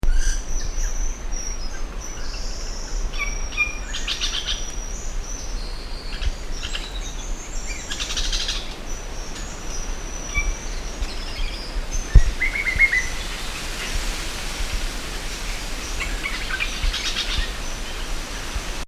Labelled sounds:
White-streaked Honeyeater (Trichodere cockerelli)
- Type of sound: call
- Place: Iron Range National Park, QLD, Australia
- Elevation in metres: 100